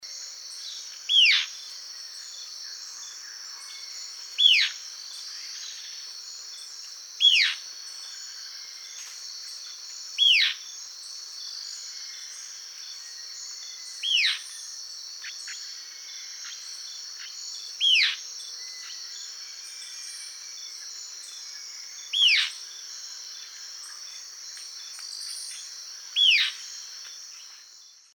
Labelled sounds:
Spix's Warbling Antbird (Hypocnemis striata)
- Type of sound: call
- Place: Serra dos Carajás. Grota Funda road, Brazil
- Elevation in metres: 240
- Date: 2005-10-26 08:06
- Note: terra firme forest - probably by female (seen)